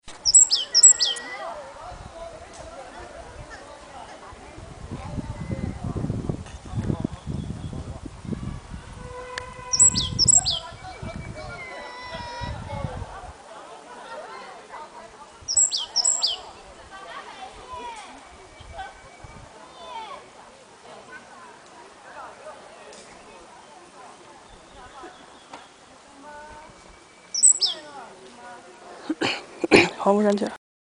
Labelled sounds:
Yellow-bellied Tit (Pardaliparus venustulus)
- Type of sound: song
- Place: Yaan Shi, Sichuan Sheng, China
- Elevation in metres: 1300
- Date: 2015-04-12 10:30